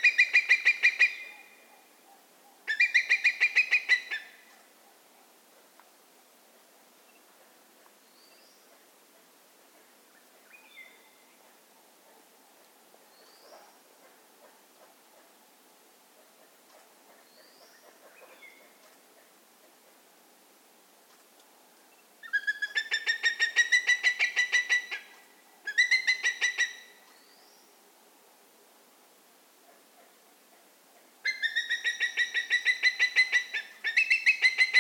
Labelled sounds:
Crowned Eagle (Stephanoaetus coronatus)
- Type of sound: call